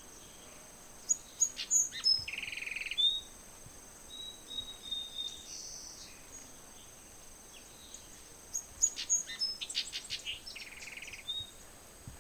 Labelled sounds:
Song Sparrow (Melospiza melodia)
- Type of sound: song